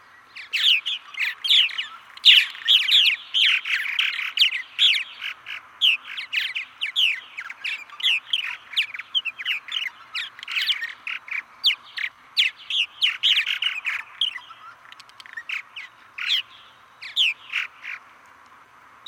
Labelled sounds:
Purple Martin (Progne subis)